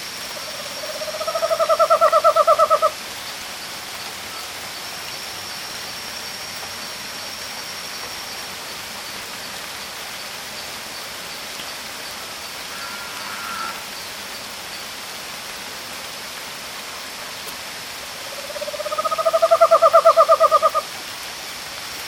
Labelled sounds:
Tropical Screech Owl (Megascops choliba)
- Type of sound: song